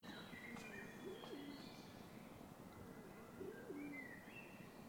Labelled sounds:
Laurel Pigeon (Columba junoniae)
- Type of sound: song
- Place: Isla de la Palma, Santa Cruz de Tenerife, Canary Islands, Spain
- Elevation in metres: 850
- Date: 2013-02-17 15:00